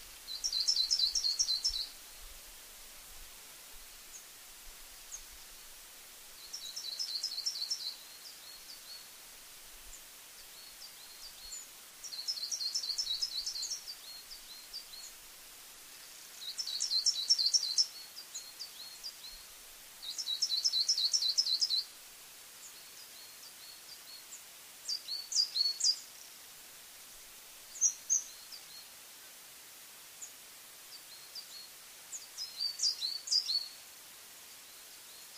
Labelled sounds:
Mistle Thrush (Turdus viscivorus)